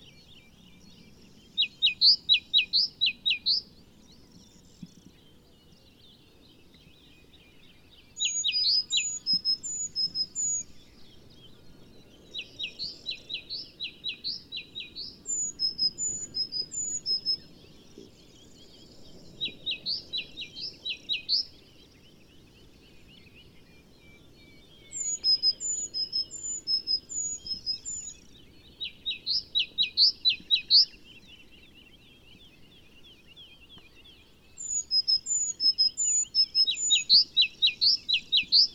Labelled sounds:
Great Tit (Parus major)
- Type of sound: song